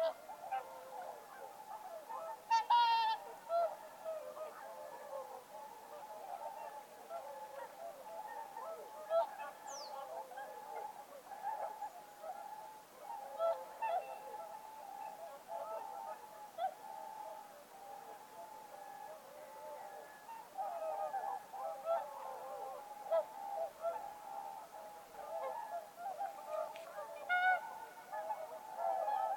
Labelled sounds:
Whooper Swan (Cygnus cygnus)